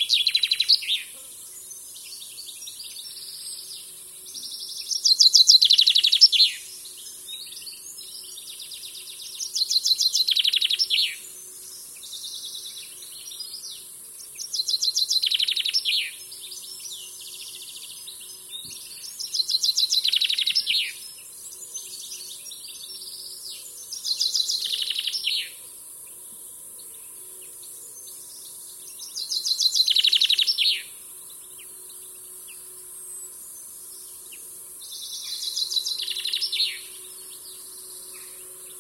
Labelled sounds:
Common Chaffinch (Fringilla coelebs)
- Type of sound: song